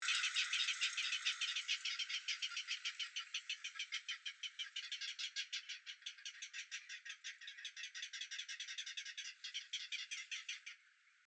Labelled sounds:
Clapper Rail (Rallus crepitans)
- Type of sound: call
- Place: Ciego de Ávila, Cuba
- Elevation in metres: 0
- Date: 2014-12-24 10:20
- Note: Location on map approximate; recorded in lagoon near Playa del Medio on Cayo Guillermo. Many species of waterbird on lagoon present; these two Clapper Rails making clamour in undergrowth. Later, two Clapper Rails were seen near this spot. Recording filtered to remove very high/low frequency sounds (primarily wind) and unfortunately truncated by appearance of cars which overwhelmed rail vocalisations